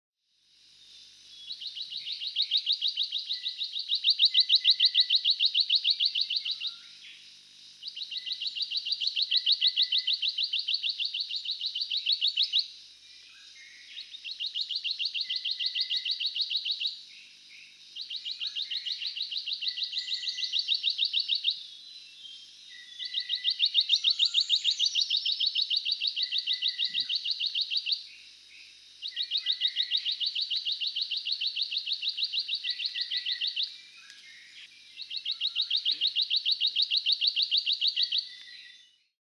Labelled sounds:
Black-eared Shrike-babbler (Pteruthius melanotis)
- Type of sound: song
- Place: Telecom loop. Fraser's Hill (Bukit Fraser), Pahang, Malaysia
- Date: 2014-05-25 08:15